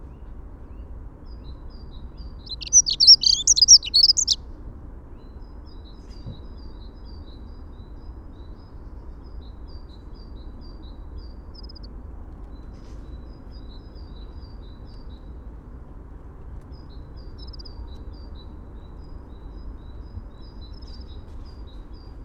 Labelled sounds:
Dunnock (Prunella modularis)